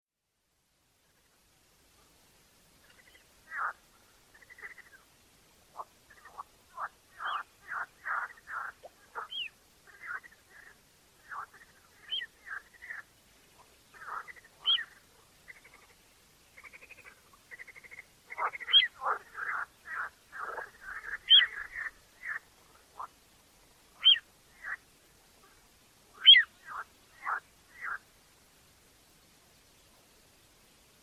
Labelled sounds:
Little Ringed Plover (Charadrius dubius)
- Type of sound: call, flight call
- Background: Marsh frog (Pelophylax ridibundus)
- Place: Kalavashtitsa, Strelcha, Pazardzhik Province, Bulgaria
- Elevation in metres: 500
- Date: 2017-06-09 20:09